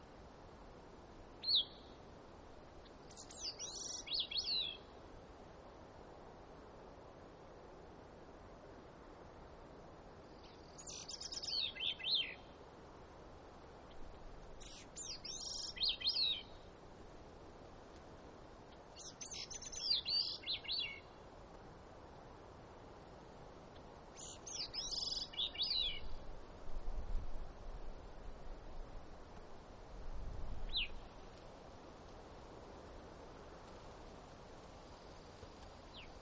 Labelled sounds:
Grey-cheeked Thrush (Catharus minimus)